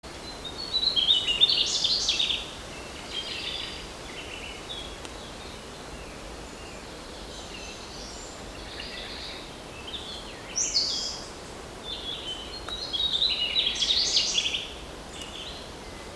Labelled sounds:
Mugimaki Flycatcher (Ficedula mugimaki)
- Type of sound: song
- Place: Gornyy Khutor, Chernigovskiy rayon, Primorskiy kray, Russian Federation
- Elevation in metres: 180
- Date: 2015-05-19 10:00